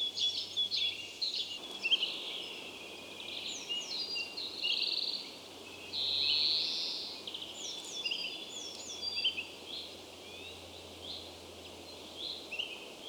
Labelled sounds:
Booted Eagle (Hieraaetus pennatus)